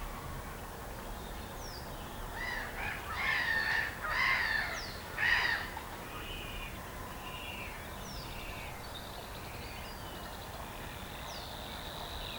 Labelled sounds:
Savi's Warbler (Locustella luscinioides)
- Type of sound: song